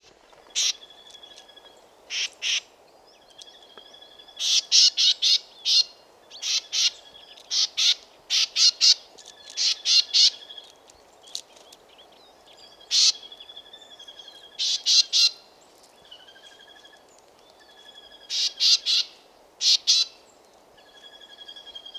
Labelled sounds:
Krüper's Nuthatch (Sitta krueperi)
- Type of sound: call
- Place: Pozantı, Adana, Turkey
- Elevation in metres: 1700
- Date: 2020-12-17 09:15